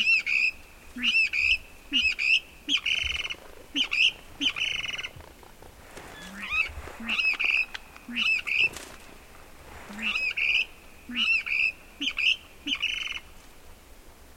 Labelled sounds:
Plumbeous Rail (Pardirallus sanguinolentus)
- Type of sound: call